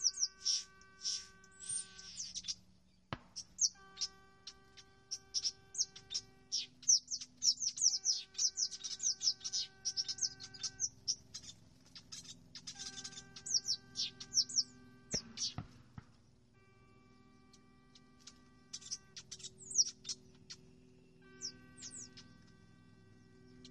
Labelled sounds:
Black-headed Weaver (Ploceus melanocephalus)